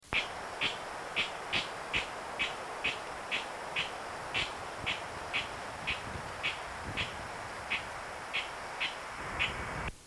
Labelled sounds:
Amazon Kingfisher (Chloroceryle amazona)
- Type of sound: call
- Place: Misiones; Parque Nacional Iguazu, Argentina
- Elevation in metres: 190